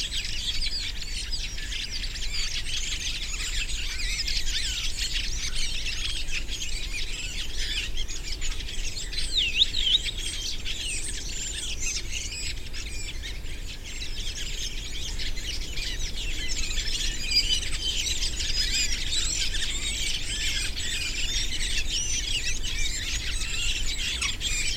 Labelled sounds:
Redwing (Turdus iliacus)
- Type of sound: call